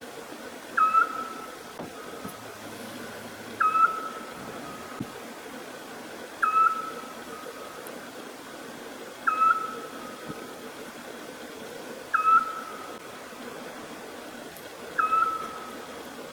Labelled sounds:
Eurasian Scops Owl (Otus scops)
- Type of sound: call
- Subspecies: scops
- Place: Kerkira (near Molos), Ionian Islands, Peloponnisos Dytiki Ellada ke Ionio, Greece
- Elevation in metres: 10
- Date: 2016-03-26 22:00